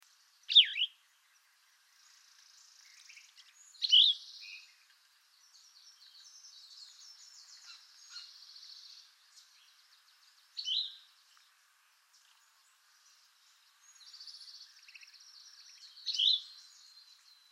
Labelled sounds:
Plumbeous Vireo (Vireo plumbeus)
- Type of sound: song
- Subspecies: plumbeus
- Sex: male
- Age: adult
- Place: San Bernardino National Wildlife Refuge, Cochise County, Arizona, United States
- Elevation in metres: 1100
- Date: 2020-04-29 07:57
- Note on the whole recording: intermittent song by a migrant in cottonwood trees, 10-18 m up, singing while foraging; mostly simple song, but also complex song, a very nice example after 0:47 (also briefly 2:52); interval altered at 9:00, which was actually the third component, but the best, so I have put it first; interval shortened at 15:28 by 29 seconds to remove partial annotation